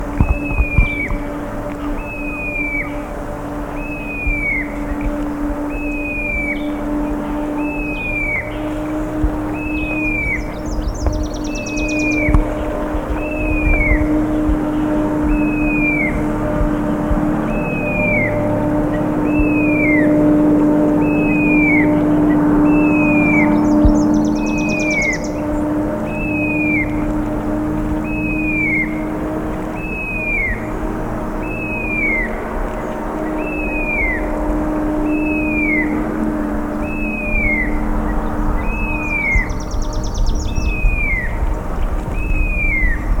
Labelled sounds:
Chestnut-sided Shrike-Vireo (Vireolanius melitophrys)
- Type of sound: song
- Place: La Cumbre, Oaxaca, Mexico
- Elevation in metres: 2800
- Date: 1995-02-27
- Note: Truck in background